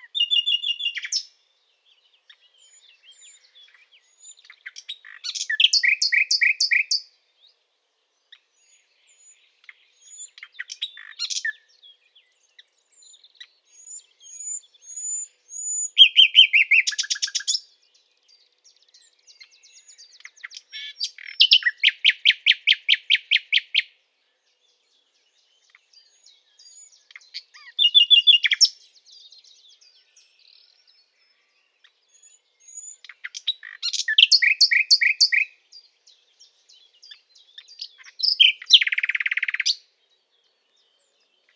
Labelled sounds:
Common Nightingale (Luscinia megarhynchos)
- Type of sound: song